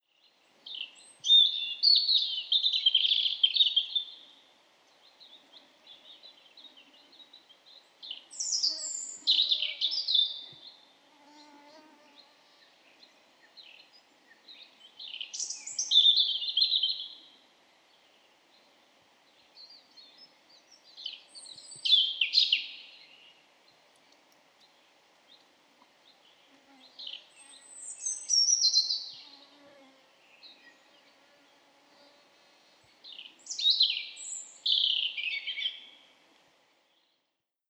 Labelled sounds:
European Robin (Erithacus rubecula)
- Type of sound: song
- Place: Överrödå, Umeå, Västerbottens län, Sweden
- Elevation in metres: 280
- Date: 2021-06-07 19:30